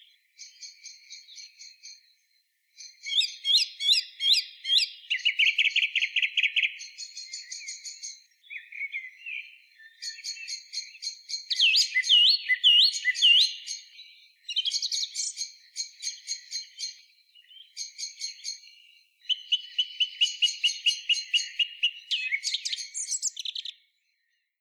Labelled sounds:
Song Thrush (Turdus philomelos)
- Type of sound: song